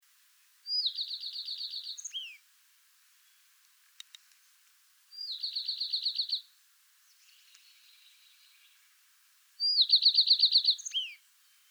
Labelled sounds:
Yellow-eyed Junco (Junco phaeonotus)
- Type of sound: song
- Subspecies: palliatus
- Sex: male
- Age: adult
- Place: Clark Peak area, Pinaleño Mountains, Graham County, Arizona, United States
- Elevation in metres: 2700
- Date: 2020-06-10 17:19
- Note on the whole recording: singing from an exposed perch on the dead top of a 6 m pine at the edge of a meadow below much taller conifers